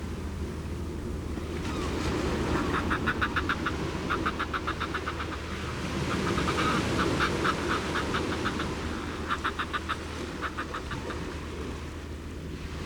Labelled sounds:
Northern Fulmar (Fulmarus glacialis)
- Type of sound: call
- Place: Scarborough District (near Whitby), North Yorkshire, England, United Kingdom
- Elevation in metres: 20